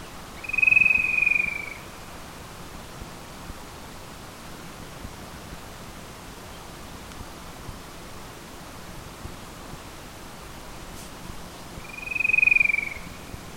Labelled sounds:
Fan-tailed Cuckoo (Cacomantis flabelliformis)